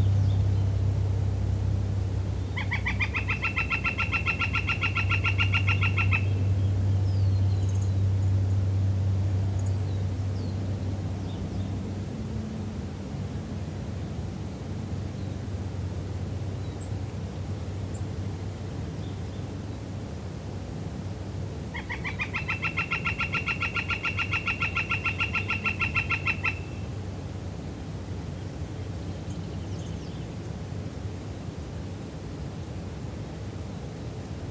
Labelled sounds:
Northern Flicker (Colaptes auratus)
- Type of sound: call